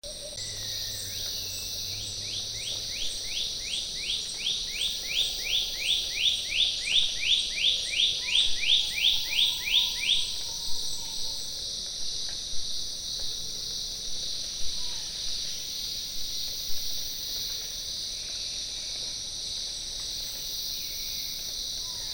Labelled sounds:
Rufous Paradise Flycatcher (Terpsiphone cinnamomea)
- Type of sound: song
- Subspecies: cinnamomea
- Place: PICOP, Bislig, Mindanao, Philippines
- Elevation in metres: 160
- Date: 2001-02-10 06:47
- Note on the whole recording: Same individual as previous